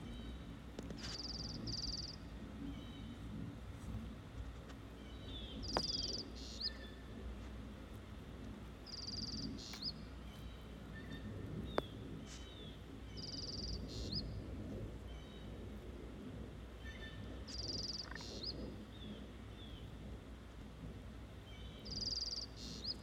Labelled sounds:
Dark-eyed Junco (Junco hyemalis)
- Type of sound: song
- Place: Indian Harbour Lake, St. Mary's, Nova Scotia, Canada
- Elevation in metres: 10
- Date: 2022-03-20 13:30
- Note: Noise at beginning of recording filtered out otherwise not modified. I didn't see the bird. I heard an unusual ending to a DEJU song so I opened the window and recorded. Yard is a Boreal type with Spruce, White and Yellow Birch and some White Pine. I'd love some feedback on thoughts of subspecies. Thank you